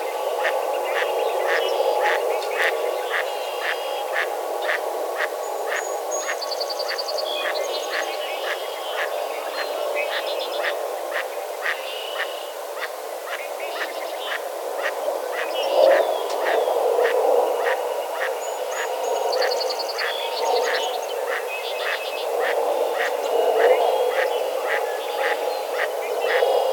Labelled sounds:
Mallard (Anas platyrhynchos)
- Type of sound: call